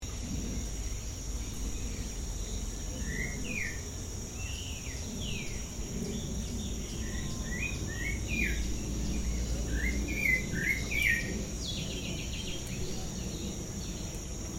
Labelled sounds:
Pale-breasted Thrush (Turdus leucomelas)
- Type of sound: song
- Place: Guaduas, Guaduas, Cundinamarca, Colombia
- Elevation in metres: 1000
- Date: 2017-04-10 08:30
- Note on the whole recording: Continuation of the song as XC466287, 2 part